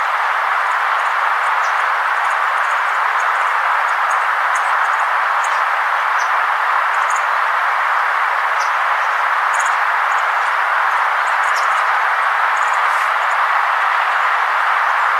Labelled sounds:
Swamp Sparrow (Melospiza georgiana)
- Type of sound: call
- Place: Maggie C. Daley Park, Chicago, Cook County, Illinois, United States
- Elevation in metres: 180
- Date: 2015-11-24 08:30
- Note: Same recording as Dark-eyed Junco XC292089. Amplification, low and high pass filters used in Audacity